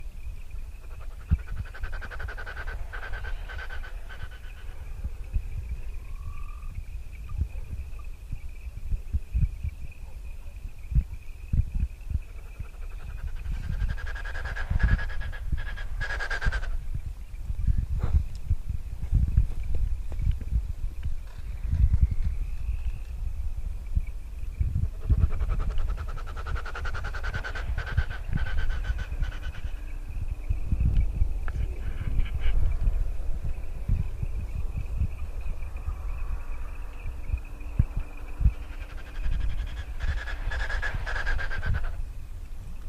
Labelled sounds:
Puna Snipe (Gallinago andina)
- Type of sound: display
- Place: Peru Between celendin and Cajamarca, Cajamarca, Peru
- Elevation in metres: 3500
- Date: 2006-10-03 20:00